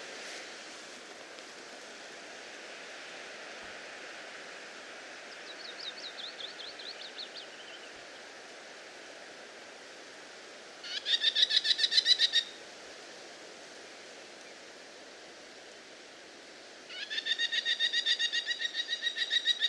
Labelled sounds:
Merlin (Falco columbarius)